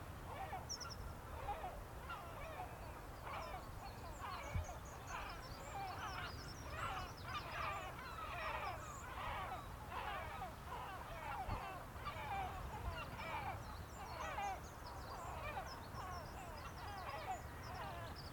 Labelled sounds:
Great Black-backed Gull (Larus marinus)
- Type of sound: call
- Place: Arrondissement de Quimper (near Fouesnant), Finistère, Bretagne, France
- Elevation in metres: 10
- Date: 2022-02-23 08:47